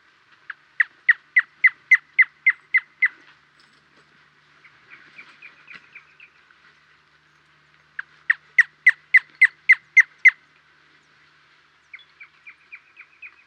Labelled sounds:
Sandy Gallito (Teledromas fuscus)
- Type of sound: song